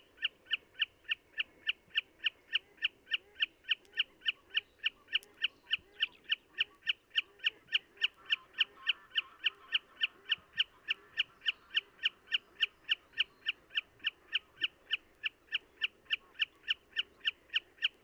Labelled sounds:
Common Snipe (Gallinago gallinago)